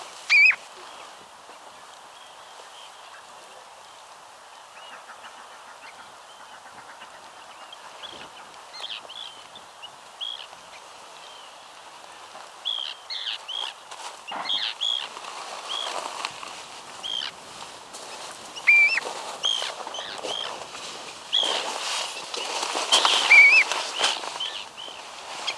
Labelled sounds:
Common Ringed Plover (Charadrius hiaticula)
- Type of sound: call, flight call
- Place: Flatey Island, Iceland
- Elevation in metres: 0
- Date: 2018-07-17 10:00